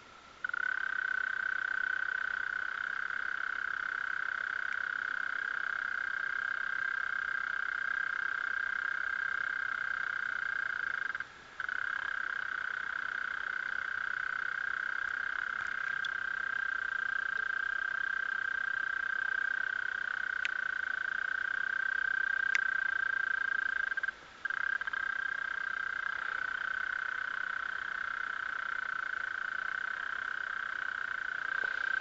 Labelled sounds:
European mole cricket (Gryllotalpa gryllotalpa)
- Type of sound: calling song